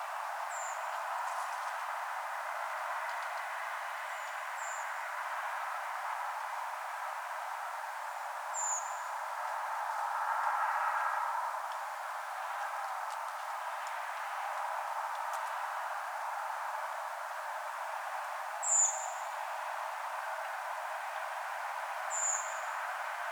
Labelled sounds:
Redwing (Turdus iliacus)
- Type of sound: flight call, nocturnal flight call
- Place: Les Molières, Essonne, Île-de-France, France
- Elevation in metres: 170
- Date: 2018-11-15 01:30
- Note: Nocturnal migrants. Filtered